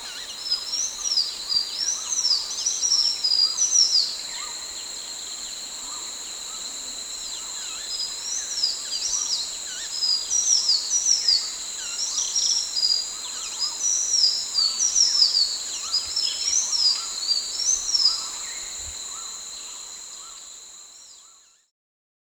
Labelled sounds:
Rufous-browed Flycatcher (Anthipes solitaris)
- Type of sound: song